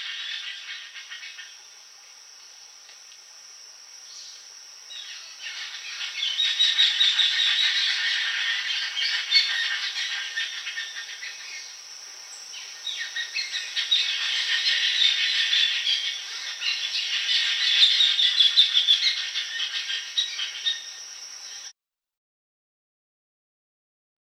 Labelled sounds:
Ashy-headed Laughingthrush (Argya cinereifrons)